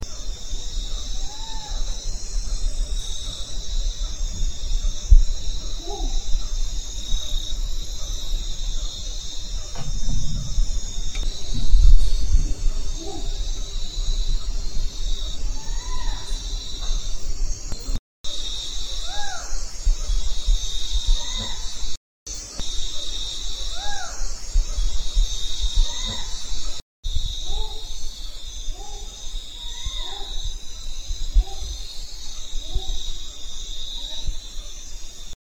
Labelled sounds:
Black-banded Owl (Strix huhula)
- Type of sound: call
- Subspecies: huhula
- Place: Wayabo, French Guiana
- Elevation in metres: 0
- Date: 2013-05-27 23:00
- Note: Two shortened intervals. Interpreted as calls from one adult and two juveniles or immatures. Comments or correction welcome